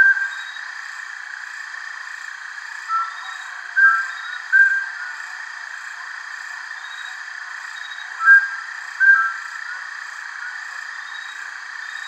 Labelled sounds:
Mountain Scops Owl (Otus spilocephalus)
- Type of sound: song